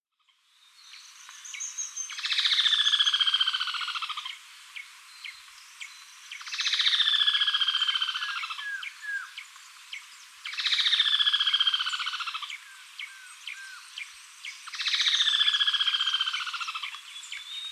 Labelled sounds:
Striped Treehunter (Thripadectes holostictus)
- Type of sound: song
- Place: Villa Rica-Oxapampa road, Pasco, Peru
- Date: 2008-08-03 06:15
- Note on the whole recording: ID certainty 100%. (Archiv. tape 536 side A track 75 seq. B)